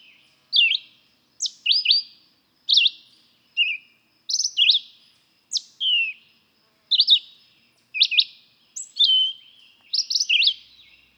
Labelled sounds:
Red-eyed Vireo (Vireo olivaceus)
- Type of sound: song